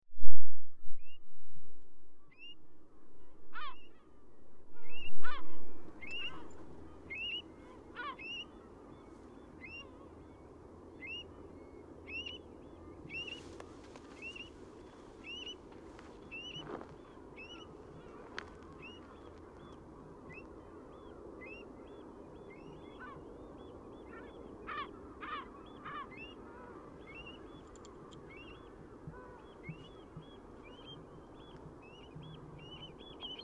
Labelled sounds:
Eurasian Stone-curlew (Burhinus oedicnemus)
- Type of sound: call
- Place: Becklands, United Kingdom
- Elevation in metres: 0
- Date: 2019-03-20 23:00